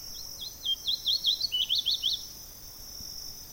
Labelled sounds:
Southern Yellowthroat (Geothlypis velata)
- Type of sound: song
- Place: Rio Bonito de Baixo - Nova Friburgo - RJ, Brazil
- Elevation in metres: 850
- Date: 2017-03-13 08:30